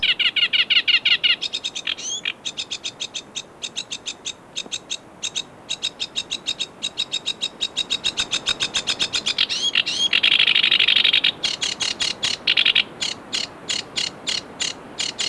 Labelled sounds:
Marsh Warbler (Acrocephalus palustris)
- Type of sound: song
- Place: Övre Föret, Uppsala, Uppsala län, Sweden
- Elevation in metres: 0
- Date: 1996-06-22 01:00